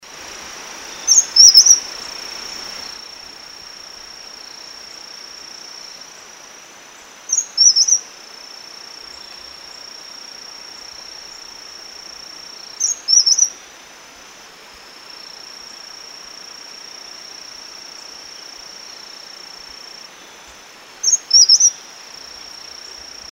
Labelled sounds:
Chestnut-headed Tesia (Cettia castaneocoronata)
- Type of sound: song
- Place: Bhutan Gonphu, Manas National Park, Zhemgang, Bhutan
- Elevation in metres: 550
- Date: 2012-11-12 16:00